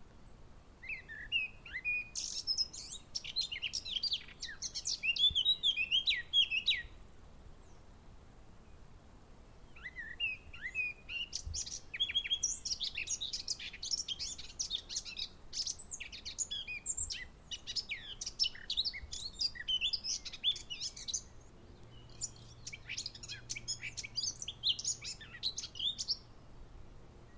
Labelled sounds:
Eurasian Blackcap (Sylvia atricapilla)
- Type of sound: song